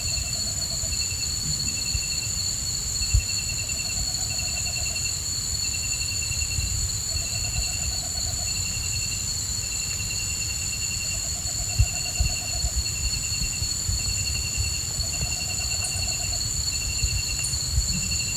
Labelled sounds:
Tropical Screech Owl (Megascops choliba)
- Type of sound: song